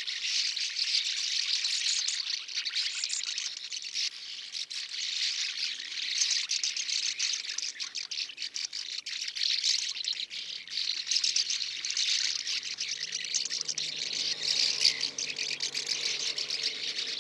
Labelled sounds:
Pale Martin (Riparia diluta)